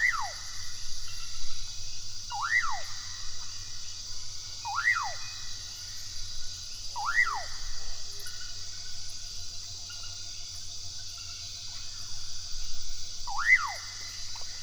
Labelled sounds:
Pauraque (Nyctidromus albicollis)
- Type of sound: song